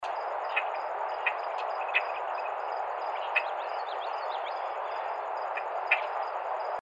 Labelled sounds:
Least Bittern (Ixobrychus exilis)
- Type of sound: call
- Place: Tres Rios Overbank Wetlands, Maricopa County, Arizona, United States
- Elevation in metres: 300
- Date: 2014-07-19 07:41
- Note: Bird perched in cattails calling about 20 feet away from microphone. SONY IC RECORDER MP3 2.0.0 Sennheiser ME 66 Supercardioid Shotgun Microphone